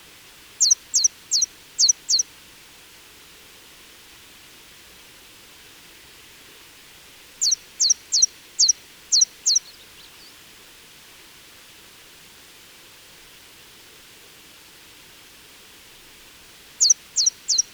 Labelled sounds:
Water Pipit (Anthus spinoletta)